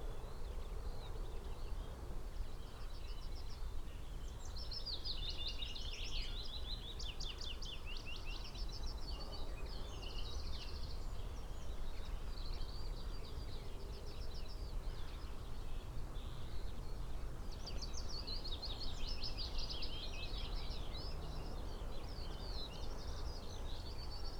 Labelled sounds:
Eurasian Blackcap (Sylvia atricapilla)
- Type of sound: song